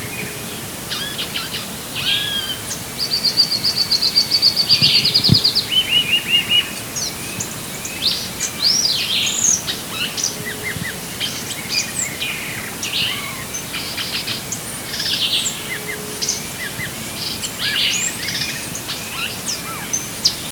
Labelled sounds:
Violaceous Euphonia (Euphonia violacea)